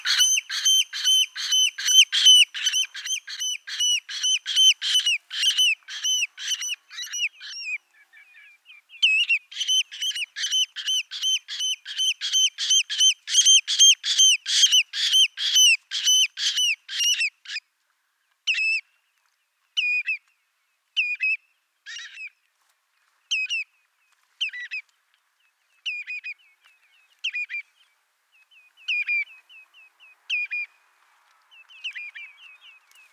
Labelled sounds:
Common Redshank (Tringa totanus)
- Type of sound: call, mobbing (threath) calls
- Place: Italy Diaccia Botrona marsh, Castiglione della Pescaia, Italy
- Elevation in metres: 0
- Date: 2010-10-02 18:00